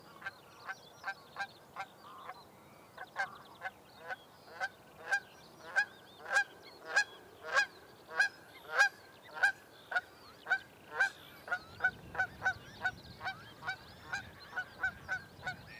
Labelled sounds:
Canada Goose (Branta canadensis)
- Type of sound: song
- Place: Aerdt, Oude Rijnstrangen, Netherlands
- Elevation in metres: 10
- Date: 2016-04-02 11:50